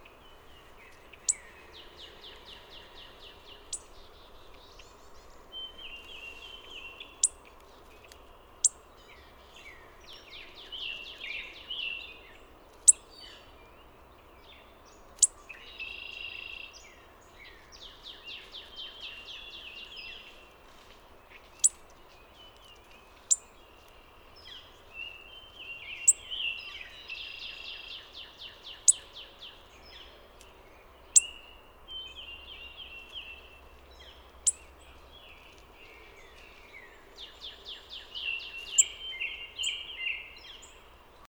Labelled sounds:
Nashville Warbler (Leiothlypis ruficapilla)